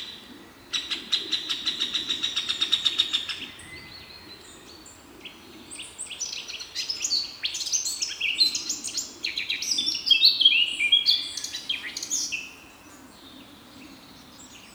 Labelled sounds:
Eurasian Blackcap (Sylvia atricapilla)
- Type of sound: song